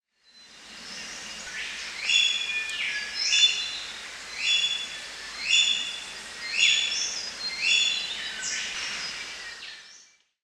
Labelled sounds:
Grey Goshawk (Accipiter novaehollandiae)
- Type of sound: song
- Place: Eungella, Mackay Regional, Queensland, Australia
- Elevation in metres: 800
- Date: 2018-09-08 16:30